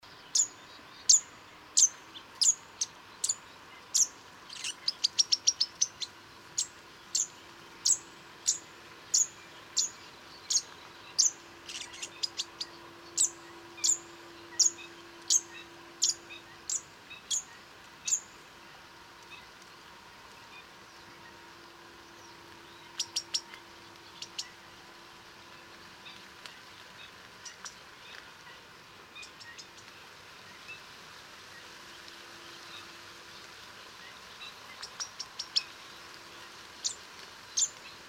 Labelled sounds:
Zitting Cisticola (Cisticola juncidis)
- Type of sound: call, song
- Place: Llacunes de Montral, Spain
- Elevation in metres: 240
- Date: 2017-08-05 09:30